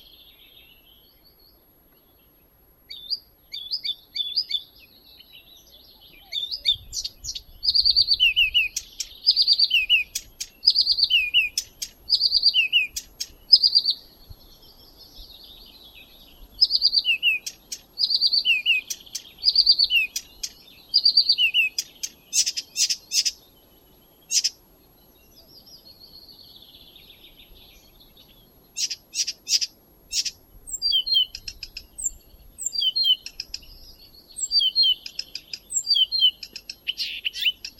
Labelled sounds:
Blyth's Reed Warbler (Acrocephalus dumetorum)
- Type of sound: song